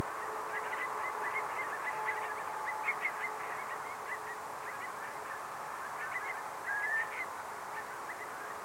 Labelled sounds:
Eurasian Curlew (Numenius arquata)
- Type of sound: flight call
- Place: Maarn, Utrechtse Heuvelrug, Utrecht, Netherlands
- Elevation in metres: 10
- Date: 2018-04-17 02:30